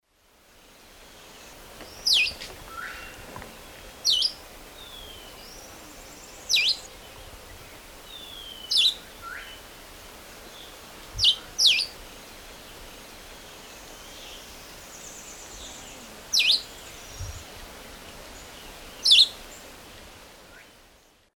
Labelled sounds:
Chivi Vireo (Vireo chivi)
- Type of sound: song
- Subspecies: griseobarbatus
- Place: Loja: Macará-Zapotillo road, Ecuador
- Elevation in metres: 700